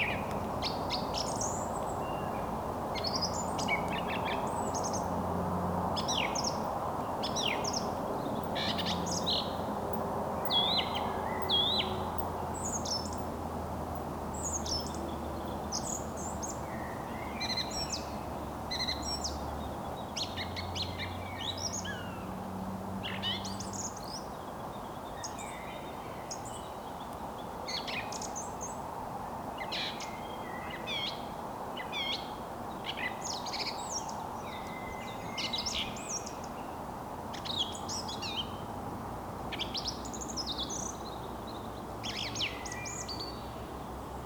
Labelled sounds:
Song Thrush (Turdus philomelos)
- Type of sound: song